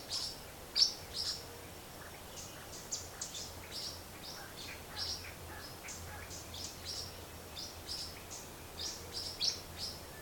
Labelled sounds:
Spectacled Parrotlet (Forpus conspicillatus)